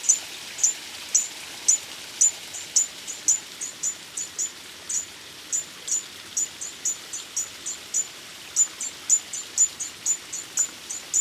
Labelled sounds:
Green-crowned Plovercrest (Stephanoxis lalandi)
- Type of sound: song